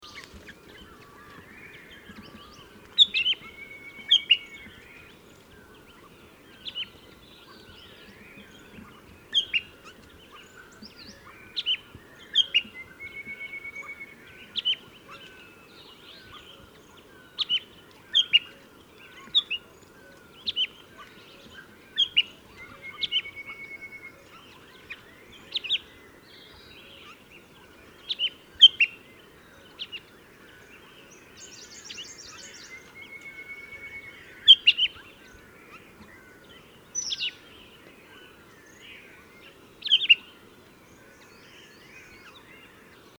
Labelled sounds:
Striated Bulbul (Alcurus striatus)
- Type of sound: call
- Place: Lama Camp, near Eaglenest WLS, Arunachal Pradesh, India
- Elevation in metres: 2400
- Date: 2019-04-22 05:00